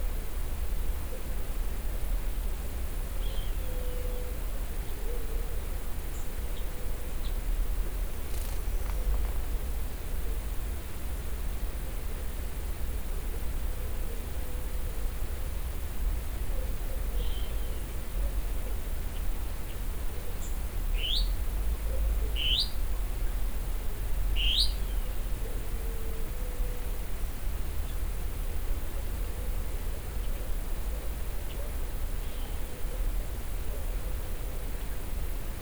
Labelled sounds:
Yellow-olive Flatbill (Tolmomyias sulphurescens)